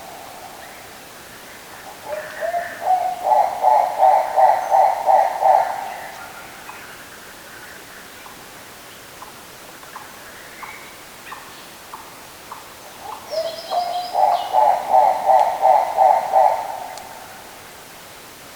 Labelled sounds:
Livingstone's Turaco (Tauraco livingstonii)
- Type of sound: song